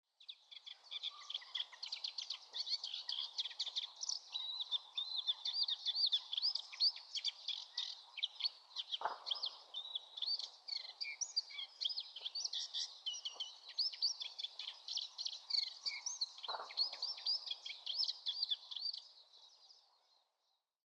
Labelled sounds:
Moustached Warbler (Acrocephalus melanopogon)
- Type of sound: song
- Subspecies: melanopogon
- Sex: male
- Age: adult
- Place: Baix Vinalopó (near el Derramador), Alicante, Valencian Community, Spain
- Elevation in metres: 0
- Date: 2024-02-03 10:28